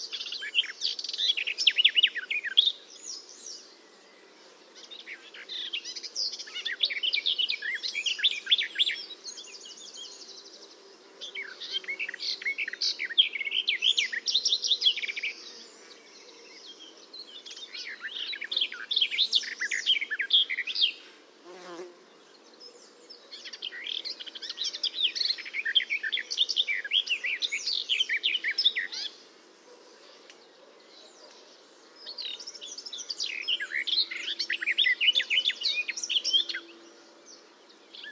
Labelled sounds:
Garden Warbler (Sylvia borin)
- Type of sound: song